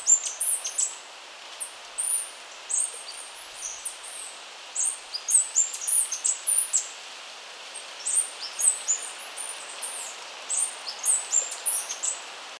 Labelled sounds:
Green-striped Brushfinch (Arremon virenticeps)
- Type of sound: song